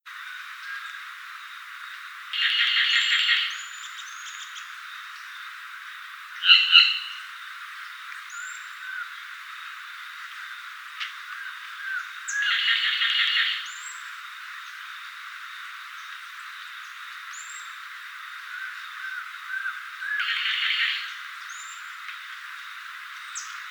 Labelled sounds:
Inca Jay (Cyanocorax yncas)
- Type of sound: song
- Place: Colombia AICA La Patasola, Vereda Boquía, Salento, Quindio, Colombia
- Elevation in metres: 2300
- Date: 2010-09-21 09:30